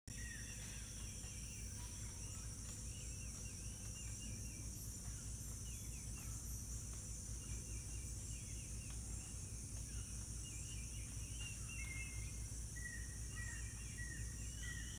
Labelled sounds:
Green Shrike-Vireo (Vireolanius pulchellus)
- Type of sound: call, ship engine in the canal, song
- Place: Corregimiento de Cristóbal (near Gamboa), Colón, Provincia de Colón, Panama
- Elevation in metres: 50
- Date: 2017-09-18 06:25
- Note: Observation tower: Audio was not modified. Habitat: Rainforest Thank you again to Kent Livezey for generously ID'ing the species in this audio!